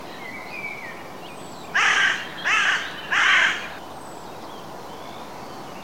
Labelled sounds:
Carrion Crow (Corvus corone)
- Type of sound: flight call
- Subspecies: corone
- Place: Rhein-Erft-Kreis (near Kerpen), Köln, Nordrhein-Westfalen, Germany
- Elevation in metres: 70
- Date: 2018-05-19 10:00